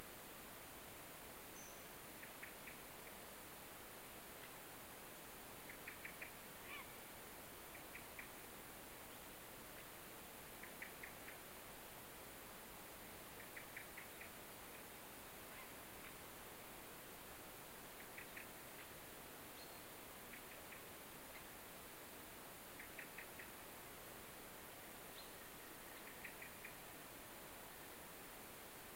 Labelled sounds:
Common Blackbird (Turdus merula)
- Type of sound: call
- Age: adult
- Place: Dubrava, Brescki rajon, Brest Region, Belarus
- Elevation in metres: 160
- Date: 2021-07-23 07:02
- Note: May be Common Blackbird? I am not sure